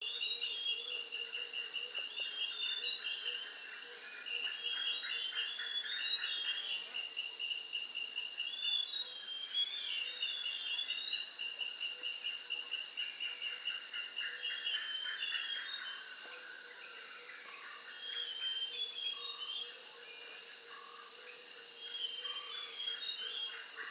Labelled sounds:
Forest Robin (Stiphrornis erythrothorax)
- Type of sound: song
- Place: Abrafo Forest, Ghana
- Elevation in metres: 170
- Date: 2022-12-31 16:00